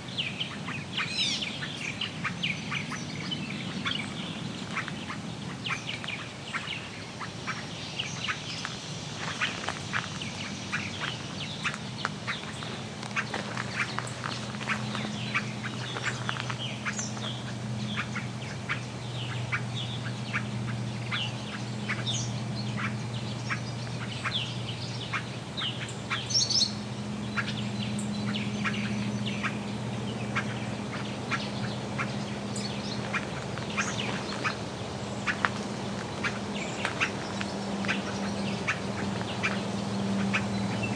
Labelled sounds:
Grey Catbird (Dumetella carolinensis)
- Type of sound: call